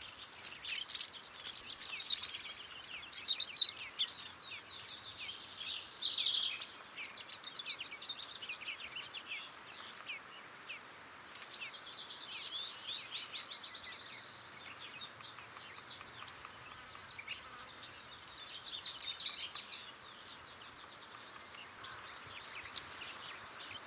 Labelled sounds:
Townsend's Warbler (Setophaga townsendi)